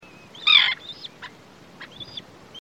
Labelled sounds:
South American Tern (Sterna hirundinacea)
- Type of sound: call
- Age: adult
- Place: Pacoa saltpans, Santa Elena, Ecuador
- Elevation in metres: 0
- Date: 2010-08-13 8:15